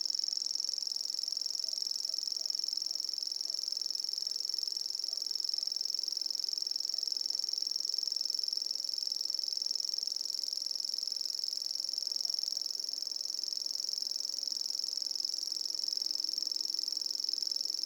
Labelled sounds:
Common Grasshopper Warbler (Locustella naevia)
- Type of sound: song